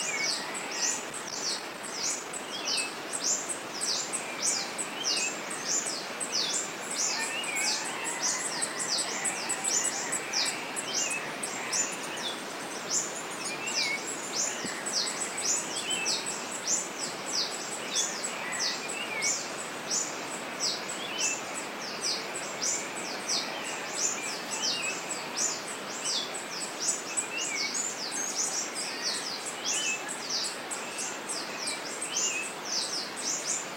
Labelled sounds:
Yellow-throated Bush Tanager (Chlorospingus flavigularis)
- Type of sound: song